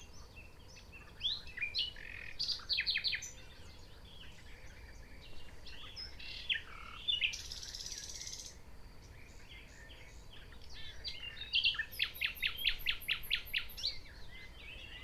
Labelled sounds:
Common Nightingale (Luscinia megarhynchos)
- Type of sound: song